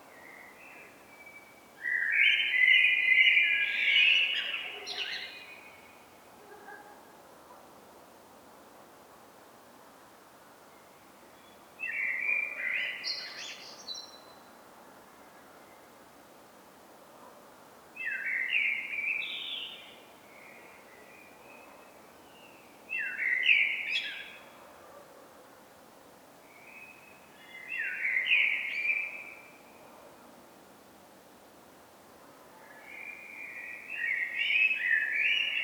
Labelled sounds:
Common Blackbird (Turdus merula)